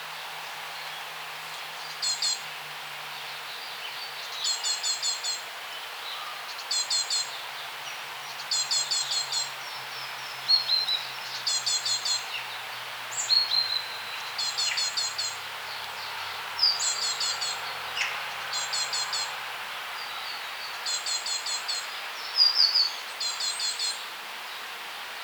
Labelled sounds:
Great Tit (Parus major)